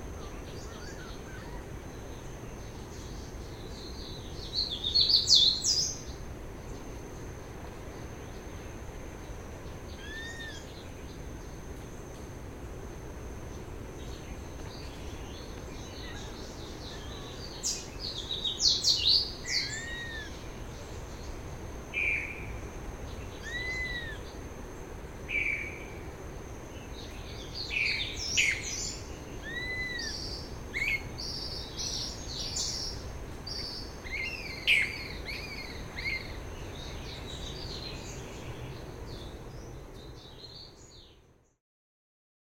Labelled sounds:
Mangrove Warbler (Setophaga petechia)
- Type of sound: song